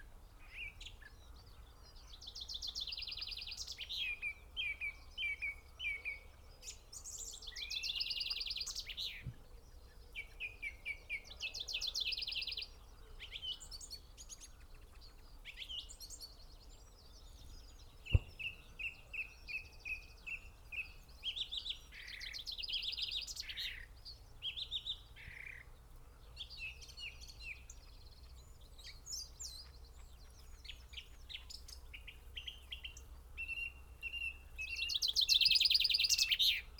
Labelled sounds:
Common Chaffinch (Fringilla coelebs)
- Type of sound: song